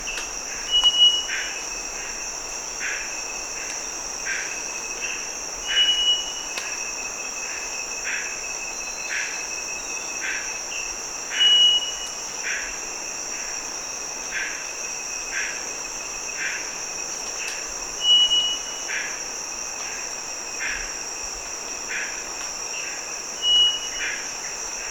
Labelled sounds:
Blackcap Illadopsis (Illadopsis cleaveri)
- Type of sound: call
- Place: Ankasa NR, Ghana
- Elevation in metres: 100
- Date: 2018-02-10 08:00